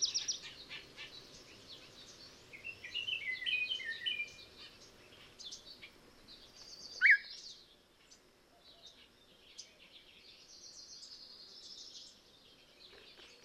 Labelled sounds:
Yellow-breasted Chat (Icteria virens)